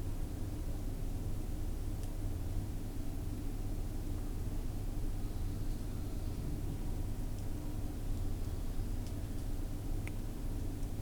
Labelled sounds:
Tawny Owl (Strix aluco)
- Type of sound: call